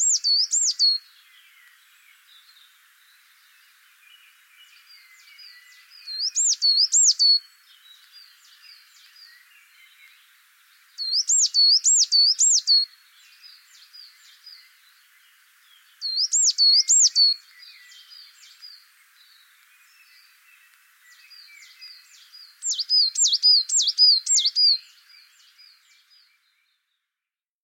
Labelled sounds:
Coal Tit (Periparus ater)
- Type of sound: song